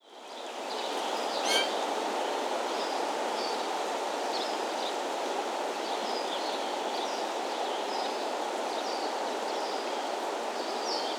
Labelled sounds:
Iiwi (Drepanis coccinea)
- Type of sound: call
- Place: Hosmer Grove, Haleakala N. P., Maui, Hawaiian Is., USA, United States
- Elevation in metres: 2000
- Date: 2016-06-14 07:44
- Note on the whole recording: House Finch at 0:41.0